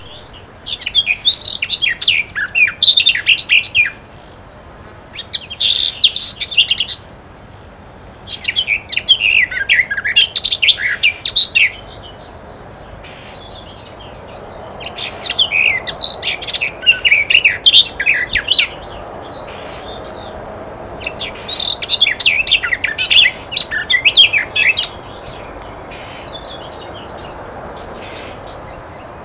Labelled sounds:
Garden Warbler (Sylvia borin)
- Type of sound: song
- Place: Gedser, Kroghage, Denmark
- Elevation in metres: 4
- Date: 2014-06-25 06:02
- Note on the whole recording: Breeding locality. Blackcap warning calls in background - later in foreground too